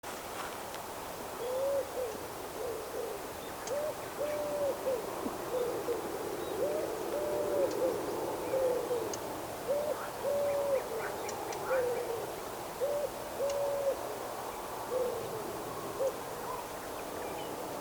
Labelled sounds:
Common Wood Pigeon (Columba palumbus)
- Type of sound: song
- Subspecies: casiotis
- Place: Temirlan, Ordabasy District, South Kazakhstan, Kazakhstan
- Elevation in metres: 280
- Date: 2014-05-14 18:00